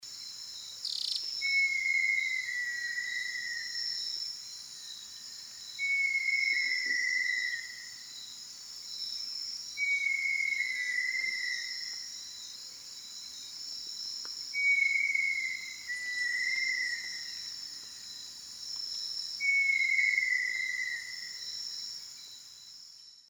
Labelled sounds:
Little Tinamou (Crypturellus soui)
- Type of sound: Song
- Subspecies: albigularis
- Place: Serra dos Carajás. Road to Salobo, Brazil
- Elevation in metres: 660
- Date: 2002-02-02 18:46
- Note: Terra firme forest. The incongruous appearance of Crypturellus soui and Todirostrum cinereum in the same recording is due to the fact that I was standing in the canga while recording the tinamous singing in the forest. ID of Todirostrum cinereum by courtesy of Hermann Redies / Pai-luiz